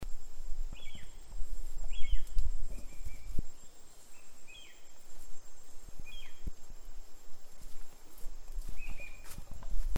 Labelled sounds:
Scarlet-rumped Cacique (Cacicus microrhynchus)
- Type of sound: call
- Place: Reserva de la Biosfera Río Plátano - Casa de Tabla, Colon, Honduras
- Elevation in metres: 360
- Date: 2015-07-07 10:00